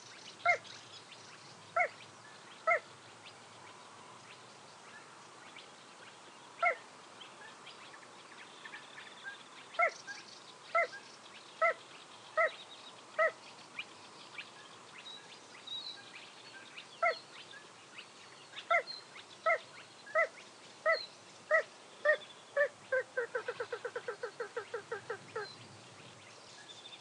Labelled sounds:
Little Crake (Zapornia parva)
- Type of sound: song